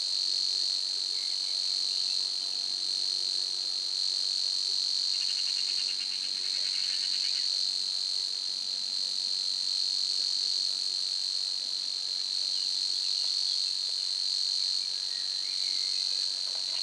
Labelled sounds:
Savi's Warbler (Locustella luscinioides)